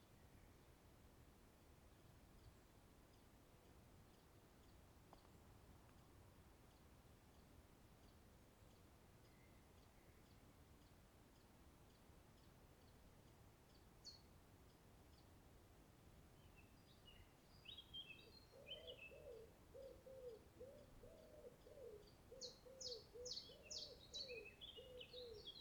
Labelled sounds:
Common Chiffchaff (Phylloscopus collybita)